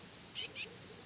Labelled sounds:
Trumpeter Finch (Bucanetes githagineus)
- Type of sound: flight call, nocturnal flight call
- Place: Province de Boulemane, Fès-Meknès, Morocco
- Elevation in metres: 950
- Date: 2020-05-26 03:10